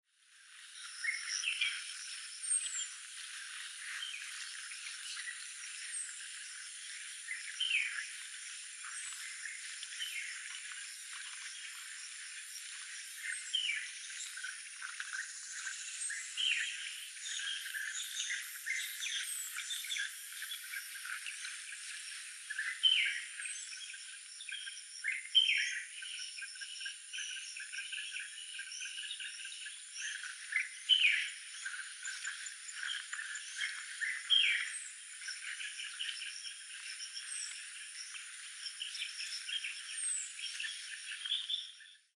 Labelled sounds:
Asian Brown Flycatcher (Muscicapa dauurica)
- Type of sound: call
- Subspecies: dauurica
- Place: Tianzhu Mountain Forest Park, Xiamen, Fujian, China
- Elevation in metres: 60
- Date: 2020-07-31 14:30